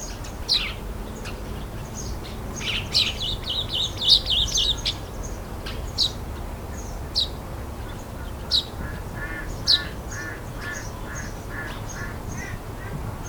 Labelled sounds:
Daurian Starling (Agropsar sturninus)